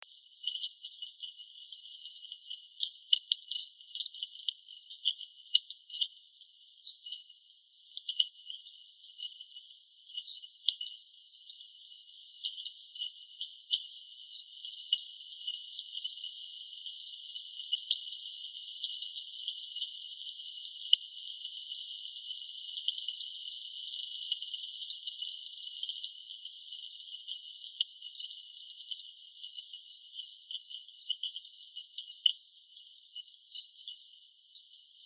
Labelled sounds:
Goldcrest (Regulus regulus)
- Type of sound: call
- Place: Augsburg, Siebenbrunn-Süd north, Germany
- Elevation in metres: 500
- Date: 2017-10-02 09:00